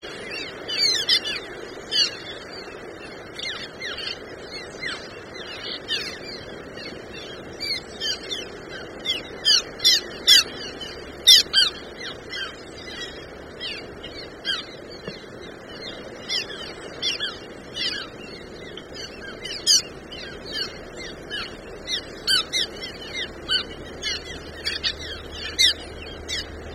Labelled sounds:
American Cliff Swallow (Petrochelidon pyrrhonota)
- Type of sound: call
- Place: Hardin, MO, United States
- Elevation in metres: 300
- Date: 2006-06-25 06:00
- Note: nesting colony of about 200 pair beneath a highway bridge